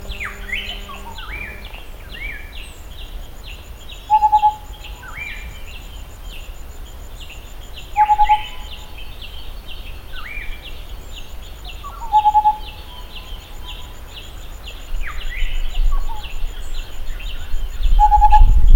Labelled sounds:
Tropical Boubou (Laniarius major)
- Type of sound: song
- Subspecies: ambiguus
- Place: Castle Lodge Mount Kenya, Kenya
- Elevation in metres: 2100
- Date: 2023-04-04 15:30